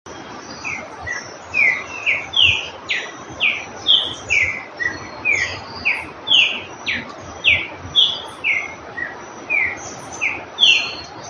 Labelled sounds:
Streaked Saltator (Saltator striatipectus)
- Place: Cali, Valle del Cauca, Colombia
- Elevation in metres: 1700
- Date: 2023-04-09 09:00
- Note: the recording was edited